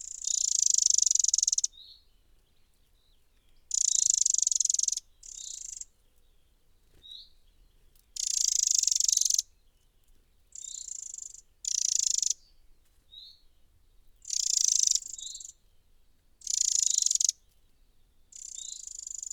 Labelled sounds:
Eurasian Wren (Troglodytes troglodytes)
- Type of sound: call